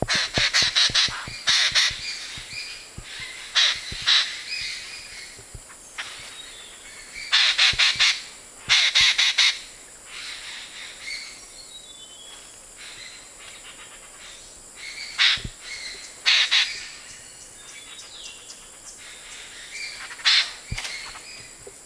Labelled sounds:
Jungle Babbler (Argya striata)
- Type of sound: call
- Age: adult
- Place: Porora, India
- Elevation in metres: 50
- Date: 2023-04-26 18:40
- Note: Foraging